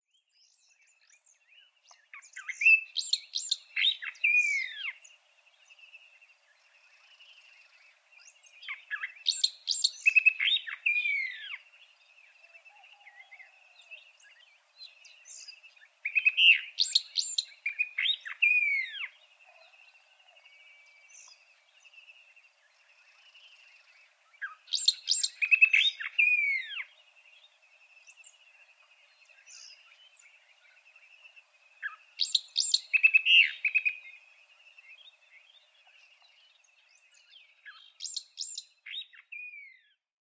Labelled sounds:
White-throated Robin-Chat (Cossypha humeralis)
- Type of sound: Fowl, song
- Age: adult
- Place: City of Matlosana (near Klerksdorp), Southern DC, North West, South Africa
- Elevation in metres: 1400
- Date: 2021-03-02 06:00
- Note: Calling from rocky hillside covered with thorn trees